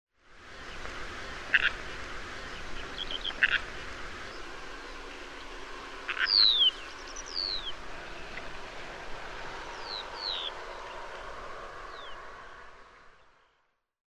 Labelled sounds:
Sociable Lapwing (Vanellus gregarius)
- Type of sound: call
- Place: Tselinograd, Kazakhstan
- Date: 2023-05-27 17:45